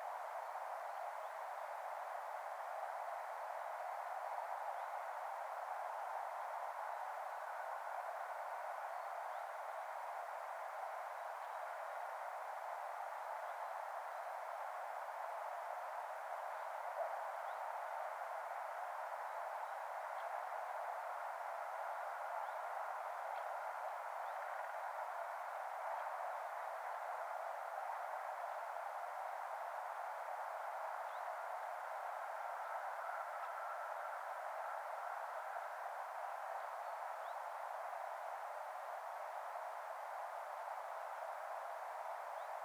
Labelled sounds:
Black Woodpecker (Dryocopus martius)
- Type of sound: song